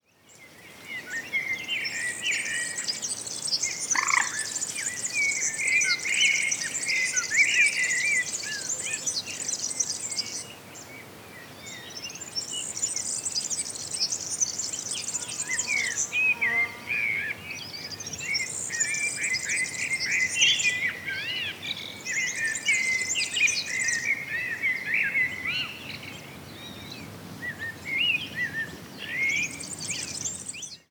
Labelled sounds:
European Serin (Serinus serinus)
- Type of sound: call, song
- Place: Entroncamento da Ribeira da Assêca e Pego do Inferno, Tavira, Faro, Portugal
- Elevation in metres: 10
- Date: 2022-03-18 16:35